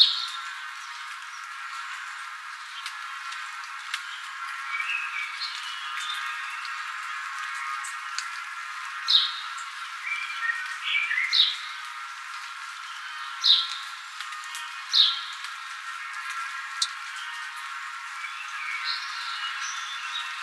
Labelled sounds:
House Sparrow (Passer domesticus)
- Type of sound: song